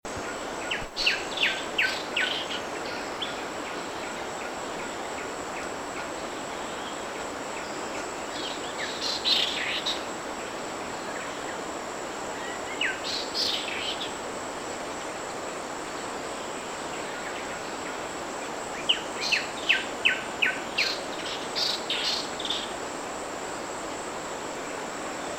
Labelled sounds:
Pin-striped Tit-Babbler (Mixornis gularis)
- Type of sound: call, song
- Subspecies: gularis
- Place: Perak; Bukit Kinta, Sungai Pacat, Malaysia
- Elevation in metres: 150
- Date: 2009-11-24 07:00
- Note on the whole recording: Nasal contact notes dominate the first part of the cut, then interspersed with short song phrases. Probably more than two birds foraging in bamboo-dominated area